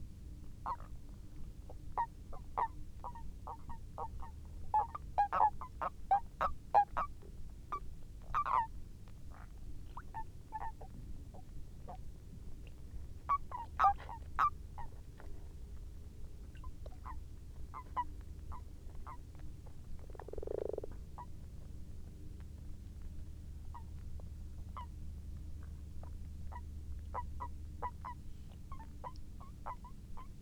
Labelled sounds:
Common Toad (Bufo bufo)
- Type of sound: advertisement call